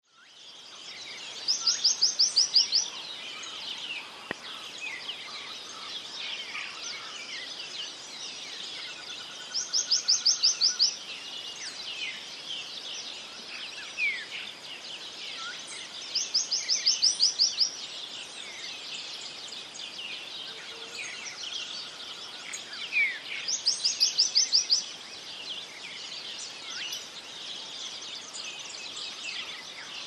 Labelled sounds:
White-browed Gnatcatcher (Polioptila bilineata)
- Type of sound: song
- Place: Reserva Natural La Ceiba (Zapotillo - Loja) La Manga, Ecuador
- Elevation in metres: 550
- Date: 2015-02-24 07:00